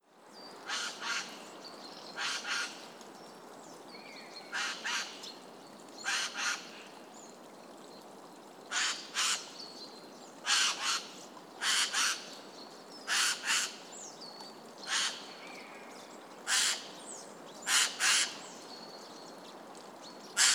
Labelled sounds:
Eurasian Jay (Garrulus glandarius)
- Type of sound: call
- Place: Sainte-Colombe-sur-Guette, Aude, Occitanie, France
- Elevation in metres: 1200
- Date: 2021-02-28 09:30